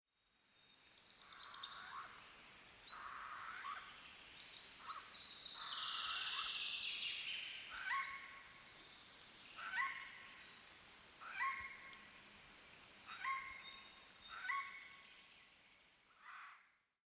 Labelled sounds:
Eurasian Treecreeper (Certhia familiaris)
- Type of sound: call
- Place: Naturpark Stromberg-Heuchelberg, Baden-Württemberg, Germany
- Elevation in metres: 340
- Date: 2015-03-16
- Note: On trunk of deciduous tree, foraging? Second Treecreeper around. Morning in mixed forest